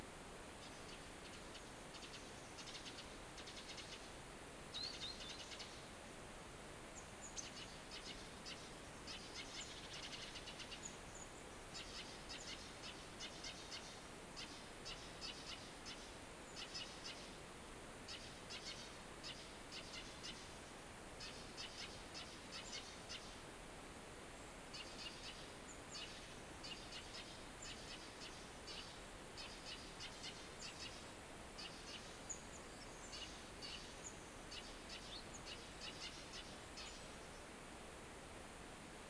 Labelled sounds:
Eurasian Tree Sparrow (Passer montanus)
- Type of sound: call
- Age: adult
- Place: Dubrava, Brescki rajon, Brest Region, Belarus
- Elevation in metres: 160
- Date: 2021-09-26 07:09